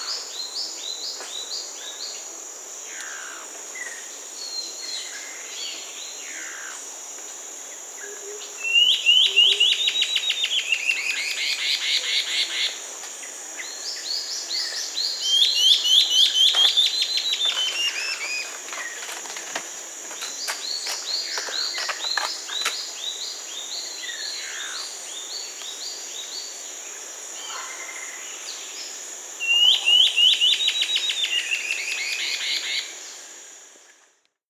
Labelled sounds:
White-cheeked Antbird (Gymnopithys leucaspis)
- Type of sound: song